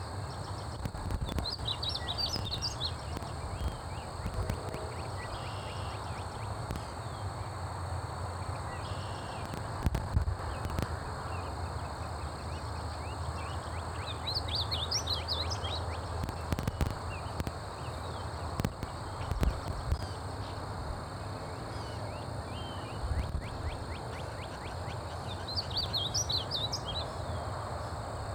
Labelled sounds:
Painted Bunting (Passerina ciris)
- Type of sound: song